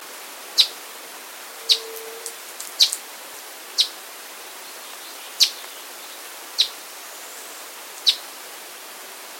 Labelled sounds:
Ruby-crowned Tanager (Tachyphonus coronatus)
- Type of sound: call
- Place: Nova Veneza, Santa Catarina, Brasil, Brazil
- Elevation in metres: 170
- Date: 2012-10-06 14:00